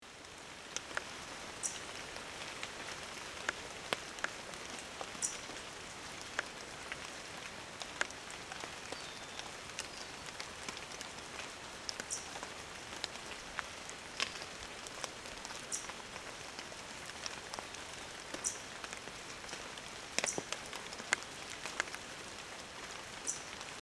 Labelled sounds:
White-tailed Sabrewing (Campylopterus ensipennis)
- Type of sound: call
- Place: Cerro Peru, Caripe - Monagas, Venezuela
- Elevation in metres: 1400
- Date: 2014-08-13 08:00